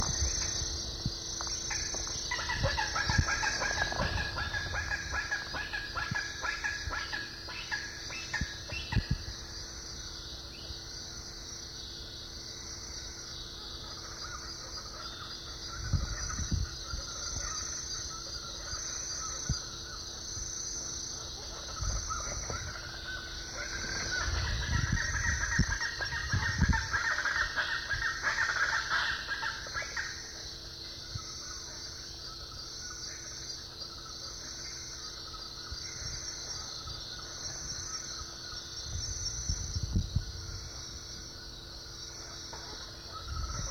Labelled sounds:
Rufous-bellied Chachalaca (Ortalis wagleri)
- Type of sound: call
- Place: Panuco Road, Sinaloa, Mexico
- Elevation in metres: 650
- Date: 2005-12-24 06:30